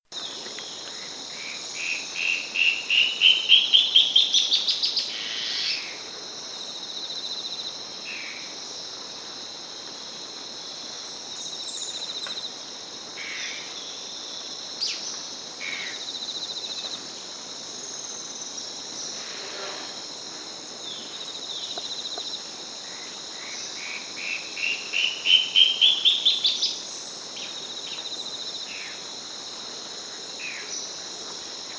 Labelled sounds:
Dusky-throated Antshrike (Thamnomanes ardesiacus)
- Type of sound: song
- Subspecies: ardesiacus
- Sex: male
- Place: Rio Bigal Biological Reserve, Orellana, Ecuador
- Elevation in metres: 950
- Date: 2014-03-31 07:00
- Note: Song from a male in primary forest. Bird stayed low, about 4-5 m above ground. Not a hint of dark could be seen on the throat and it was seen well